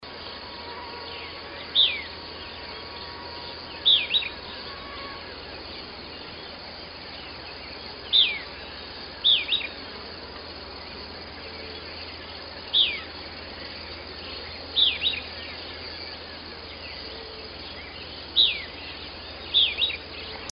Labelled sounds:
Euler's Flycatcher (Lathrotriccus euleri)
- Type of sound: song
- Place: Estancia El cachape, Chaco, Argentina
- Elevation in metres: 60
- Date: 2015-11-27 08:00